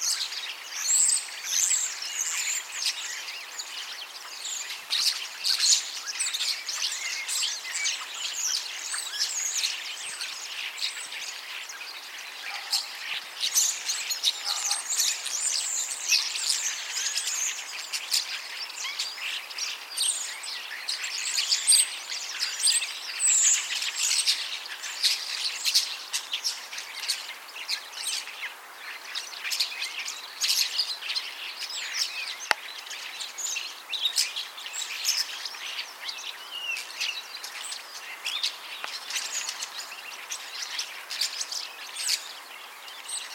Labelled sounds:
Common Starling (Sturnus vulgaris)